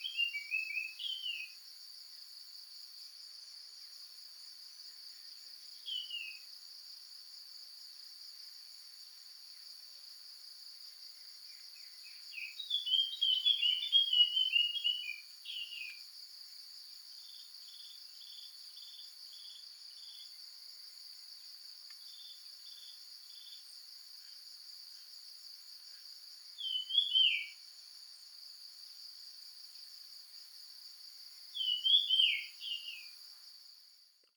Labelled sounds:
Puff-throated Babbler (Pellorneum ruficeps)
- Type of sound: song